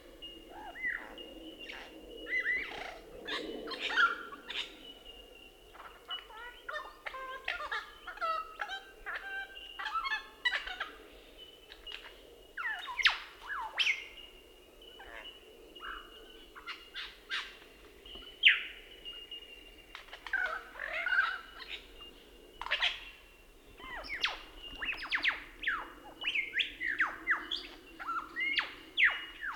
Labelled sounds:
Superb Lyrebird (Menura novaehollandiae)
- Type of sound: song